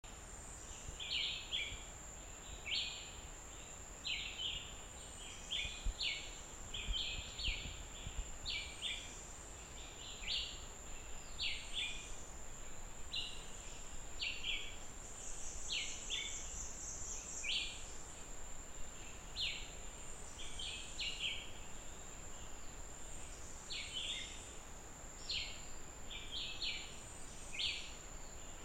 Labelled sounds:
Black-whiskered Vireo (Vireo altiloquus)
- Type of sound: song
- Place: D-Smart Farm, Corona Estate, Corona, Dominica
- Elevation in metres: 550
- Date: 2016-06-13 11:20
- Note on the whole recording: 2 male birds singing on territory in the forest canopy